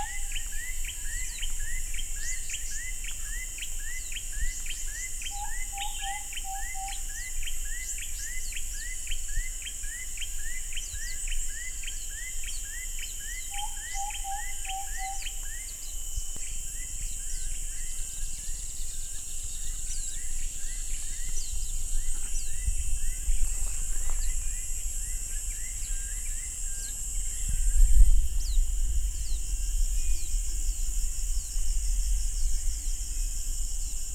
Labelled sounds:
Oriental White-Eye (Zosterops palpebrosus)
- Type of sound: call